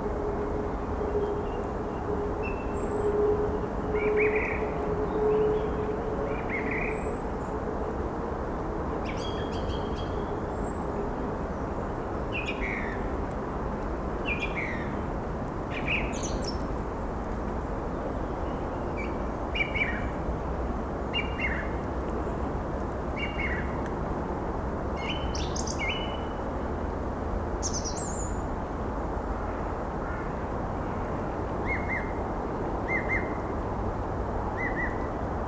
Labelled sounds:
Song Thrush (Turdus philomelos)
- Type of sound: song